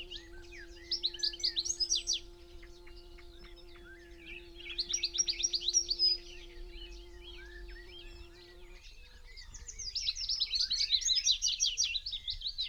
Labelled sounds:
European Goldfinch (Carduelis carduelis)
- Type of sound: song